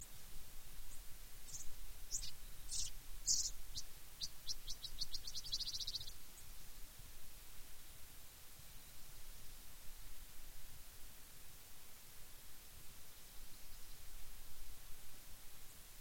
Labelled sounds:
Botteri's Sparrow (Peucaea botterii)
- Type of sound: call, song
- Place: San Augustin Etla, camino al bosque, Mexico
- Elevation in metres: 1900
- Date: 2015-06-01 08:00